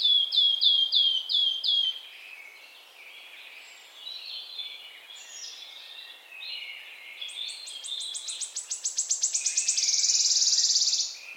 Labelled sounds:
Wood Warbler (Phylloscopus sibilatrix)
- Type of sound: song